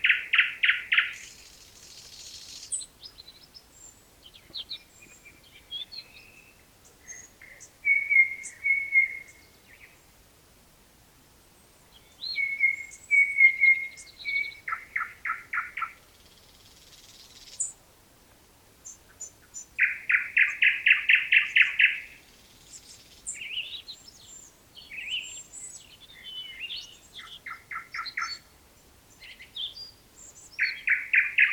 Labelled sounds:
Thrush Nightingale (Luscinia luscinia)
- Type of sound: song